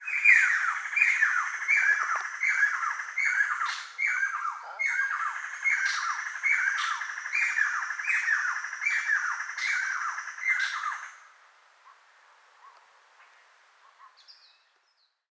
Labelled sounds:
White-necked Laughingthrush (Garrulax strepitans)
- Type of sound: song
- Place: Tambon Pong Nam Ron, Amphoe Fang, Chang Wat Chiang Mai, Thailand
- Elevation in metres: 1600
- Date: 2021-12-24 15:00